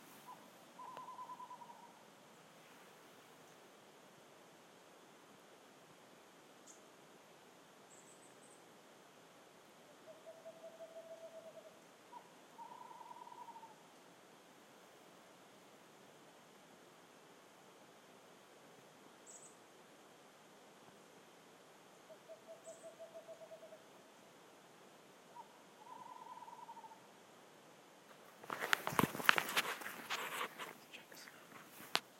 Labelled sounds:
Western Screech Owl (Megascops kennicottii)
- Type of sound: call
- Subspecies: kennicottii
- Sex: female, male
- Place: Nanaimo C, Nanaimo, British Columbia, Canada
- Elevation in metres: 900
- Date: 2019-03-16 16:00